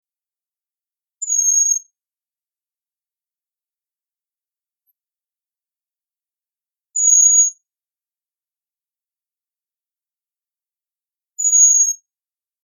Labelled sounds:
Madagascar Magpie-Robin (Copsychus albospecularis)
- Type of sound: Call
- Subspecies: pica
- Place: Ampijoroa Station, Ankarafonsika NP, Mahajanga Prov., Madagascar
- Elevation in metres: 120
- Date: 2010-11-21 11:46